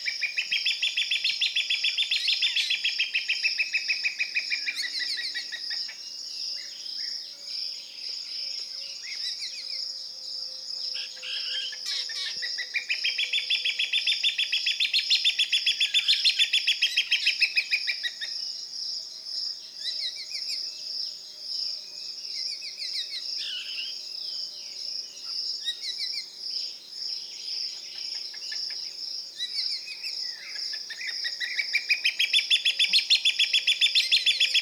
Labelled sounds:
Crowned Hornbill (Lophoceros alboterminatus)
- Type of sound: song